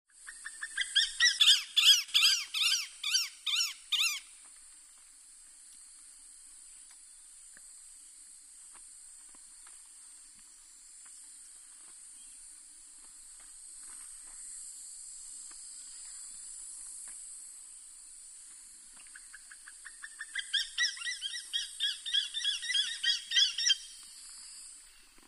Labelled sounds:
Fine-spotted Woodpecker (Campethera punctuligera)
- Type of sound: call
- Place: Mole National Park, Ghana
- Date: 2022-03-16 17:00
- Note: Call of two birds